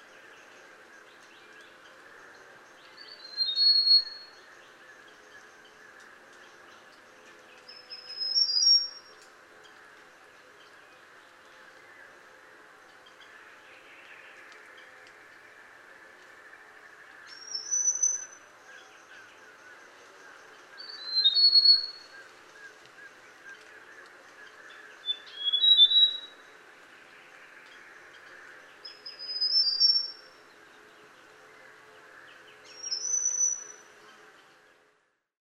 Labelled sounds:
Mountain Tailorbird (Phyllergates cucullatus)